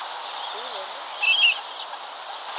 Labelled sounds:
Marbled Duck (Marmaronetta angustirostris)
- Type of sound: call, song
- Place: doñana visitable, sevilla, andalucía, Spain
- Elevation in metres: 0
- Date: 2018-05-27 06:30